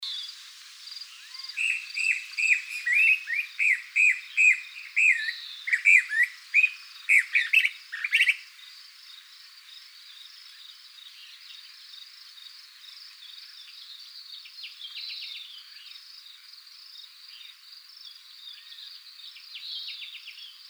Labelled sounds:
Brown-crested Flycatcher (Myiarchus tyrannulus)
- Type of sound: call, duet, song
- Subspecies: magister
- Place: Portal, Arizona, United States
- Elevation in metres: 1400
- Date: 2012-06-26 05:16
- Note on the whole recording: several song-calls, at least one that was a duet, other calls